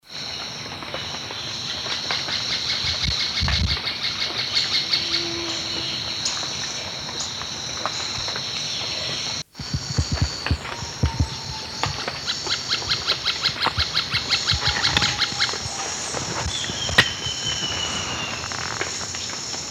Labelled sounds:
Little Woodpecker (Veniliornis passerinus)
- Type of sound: call
- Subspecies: agilis
- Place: Napo: El Para, E of Archidona, Ecuador
- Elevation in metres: 800
- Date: 2002-07-24 09:30